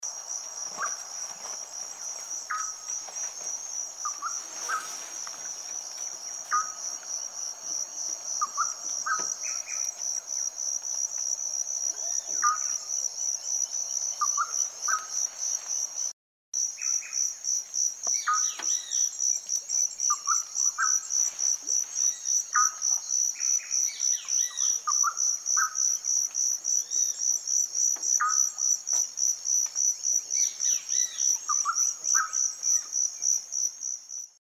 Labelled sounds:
Band-tailed Nighthawk (Nyctiprogne leucopyga)
- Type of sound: song
- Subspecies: leucopyga
- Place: Anavilhanas Archipelago, Brazil
- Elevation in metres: 91
- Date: 2001-07-02 06:18
- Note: Flooded igapó forest